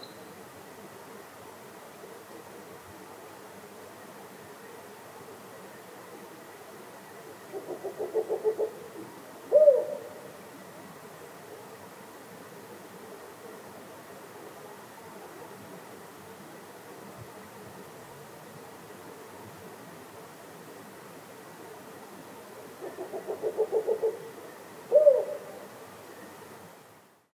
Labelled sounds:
Rufous-banded Owl (Strix albitarsis)
- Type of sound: song